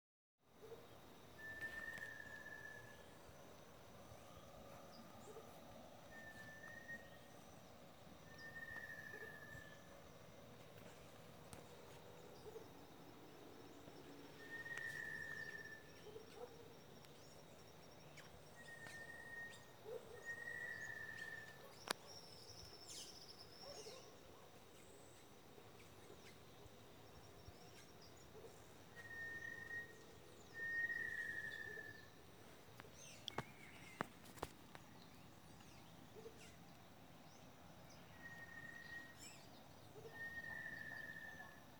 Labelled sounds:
Little Tinamou (Crypturellus soui)
- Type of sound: song
- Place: Restrepo, Valle del Cauca, Colombia
- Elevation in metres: 1400
- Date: 2018-08-02 08:00